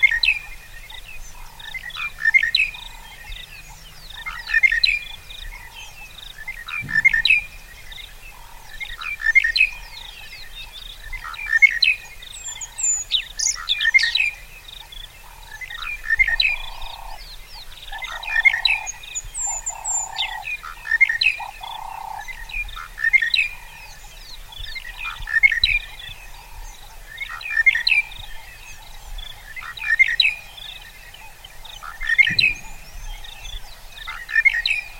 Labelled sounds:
Monotonous Lark (Mirafra passerina)
- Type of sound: song